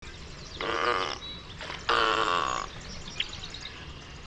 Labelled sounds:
Great Egret (Ardea alba)
- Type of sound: call
- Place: Horicon Marsh, Dodge Co, Wisconsin, United States
- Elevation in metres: 263
- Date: 2009-06-20 05:30